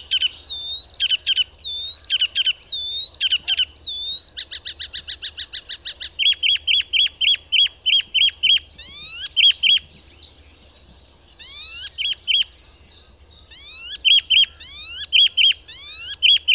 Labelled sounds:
Icterine Warbler (Hippolais icterina)
- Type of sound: song